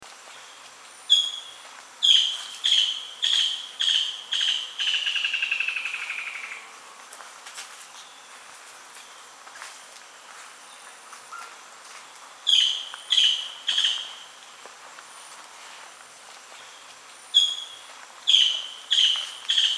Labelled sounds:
Mangrove Kingfisher (Halcyon senegaloides)
- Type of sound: song
- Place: Ngezi Forest, Pemba, Tanzania
- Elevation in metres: 30
- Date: 2017-10-19 15:46